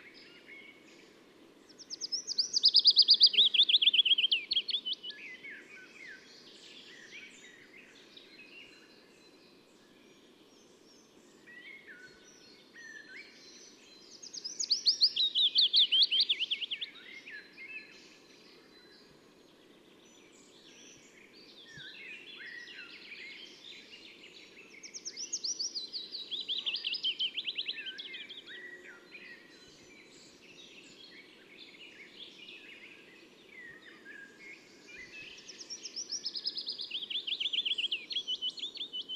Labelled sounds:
Willow Warbler (Phylloscopus trochilus)
- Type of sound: song